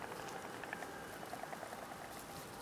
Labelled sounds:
White Stork (Ciconia ciconia)
- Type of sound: drumming
- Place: Santa Maria (near Tavira), Tavira, Faro, Portugal
- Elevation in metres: 0
- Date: 2019-11-08 11:29